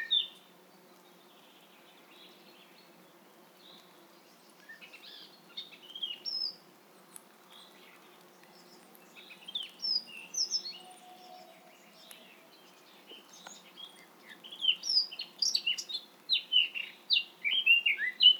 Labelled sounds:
Eurasian Blackcap (Sylvia atricapilla)
- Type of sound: song